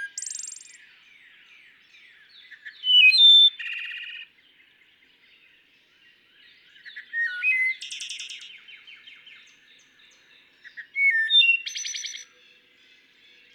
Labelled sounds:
Wood Thrush (Hylocichla mustelina)
- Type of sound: dawn song